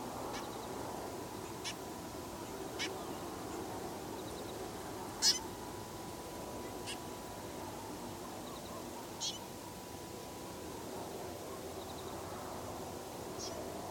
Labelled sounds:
Trumpeter Finch (Bucanetes githagineus)
- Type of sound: flight call, nocturnal flight call
- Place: Province de Boulemane, Fès-Meknès, Morocco
- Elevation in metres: 950
- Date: 2020-05-19 02:20